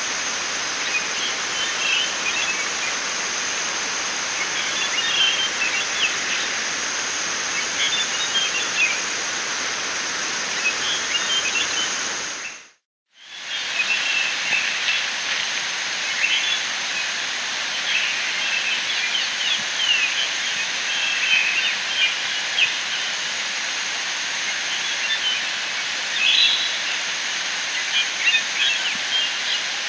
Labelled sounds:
Blue-collared Parrot (Geoffroyus simplex)
- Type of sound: call